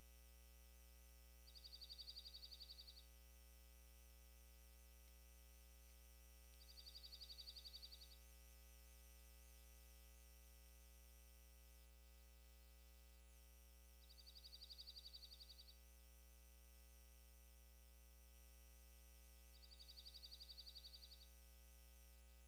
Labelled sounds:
Dark-eyed Junco (Junco hyemalis)
- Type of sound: song
- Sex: male
- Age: adult
- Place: Beatton Provincial Park, Canada
- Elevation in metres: 700
- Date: 1986-07-07 09:00
- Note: high-pass filter 100 Hz, mic in parabola